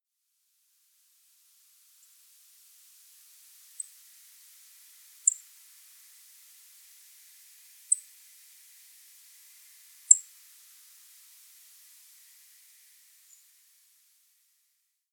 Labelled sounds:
Song Thrush (Turdus philomelos)
- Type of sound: flight call
- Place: Arnhem, Arnhem, Gelderland, Netherlands
- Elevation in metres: 10
- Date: 2018-03-07 01:58